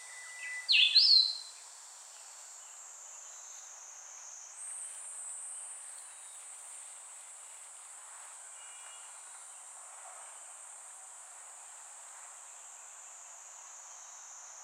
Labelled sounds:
Brown-flanked Bush Warbler (Horornis fortipes)
- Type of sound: song